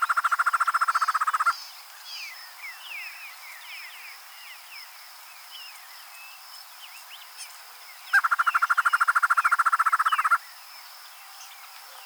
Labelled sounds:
Collared Antshrike (Thamnophilus bernardi)
- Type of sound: song